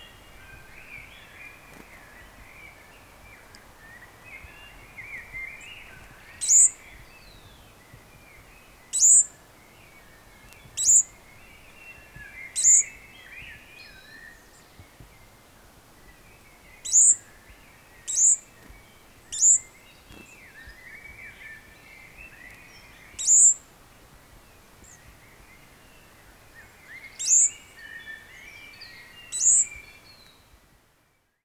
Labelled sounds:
Madeira Firecrest (Regulus madeirensis)
- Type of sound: alarm call